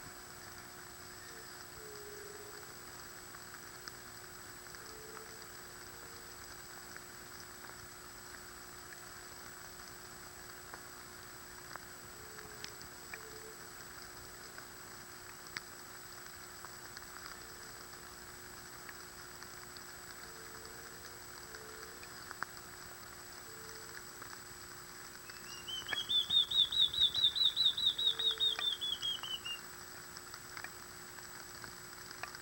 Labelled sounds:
Large-tailed Antshrike (Mackenziaena leachii)
- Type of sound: song